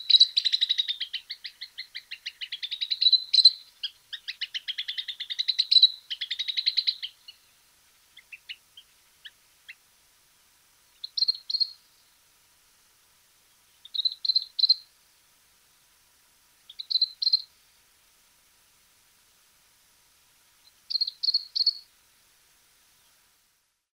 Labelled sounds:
Patagonian Forest Earthcreeper (Upucerthia saturatior)
- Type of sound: song
- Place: Paso Icalma (Villa Pehuenia), Neuquen, Argentina
- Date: 2005-01-21